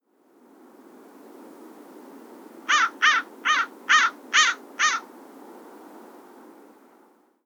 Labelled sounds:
American Crow (Corvus brachyrhynchos)
- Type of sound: call
- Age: adult
- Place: San Simeon, San Luis Obispo County, California, United States
- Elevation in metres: 10
- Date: 2020-02-28 16:06
- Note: (Sennheiser ME 62 omni mic, 24 inch Roché parabola, Marantz PMD 661 recorder.)